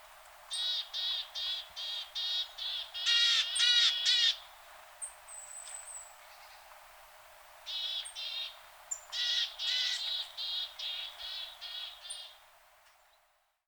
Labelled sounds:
Willow Tit (Poecile montanus)
- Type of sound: call